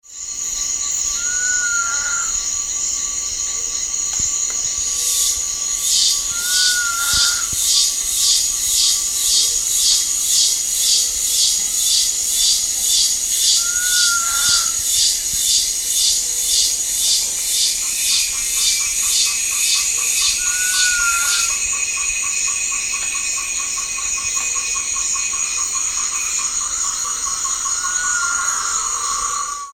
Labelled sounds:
Sunbittern (Eurypyga helias)
- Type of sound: song?
- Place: Amazon Manu Lodge, Madre de Dios, Peru
- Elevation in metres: 260
- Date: 2011-09-26 17:50
- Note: Not seen while calling. Seen after human imitation about 20 minutes earlier. Along creek through river edge forest